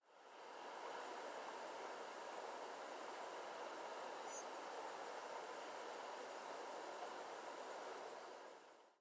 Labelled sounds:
Spotted Flycatcher (Muscicapa striata)
- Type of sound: nocturnal flight call
- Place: Landsort, Nynäshamn Municipality, Stockholms län, Sweden
- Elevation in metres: 10
- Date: 2022-08-12 23:30